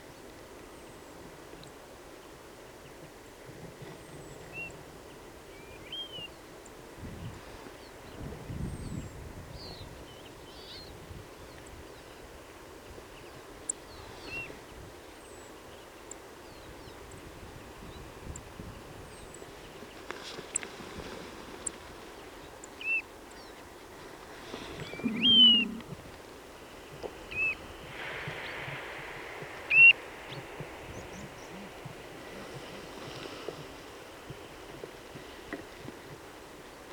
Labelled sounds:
European Golden Plover (Pluvialis apricaria)
- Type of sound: flight call
- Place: Ouessant, Finistère, Bretagne, France
- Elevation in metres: 30
- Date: 2017-11-01 09:00